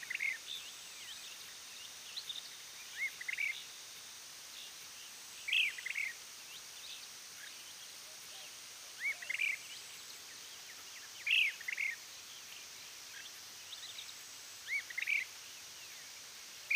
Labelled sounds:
Brown-crested Flycatcher (Myiarchus tyrannulus)
- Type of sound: dawn song